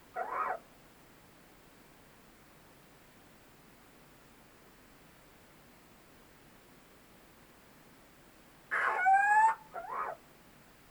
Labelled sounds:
Little Owl (Athene noctua)